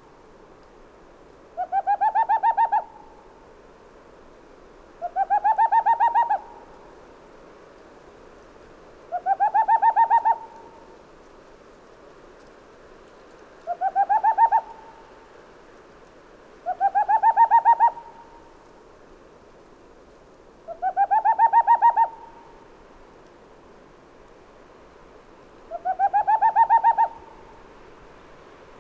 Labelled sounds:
Boreal Owl (Aegolius funereus)
- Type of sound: song